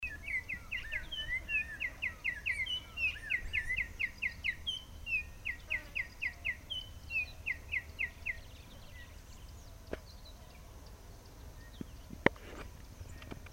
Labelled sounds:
Altamira Oriole (Icterus gularis)
- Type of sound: song
- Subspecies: gularis
- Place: Laguna Villa Royal, Caserío La Paz, Honduras
- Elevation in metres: 1000
- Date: 2015-11-01 07:30